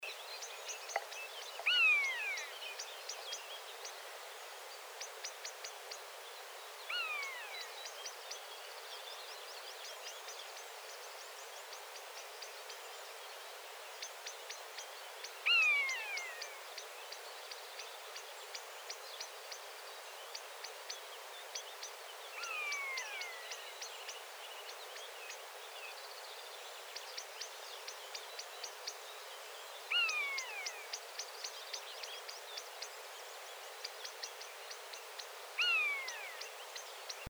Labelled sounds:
Common Buzzard (Buteo buteo)
- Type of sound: call
- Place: Ronsahler Loh, Nordrhein-Westfalen, Germany
- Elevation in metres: 360
- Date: 2019-06-02 08:00
- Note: Editing: High-pass filter, some amplification. Equipment: Olympus LS-12 digital recorder with Audio-technica ATR 6550 shotgun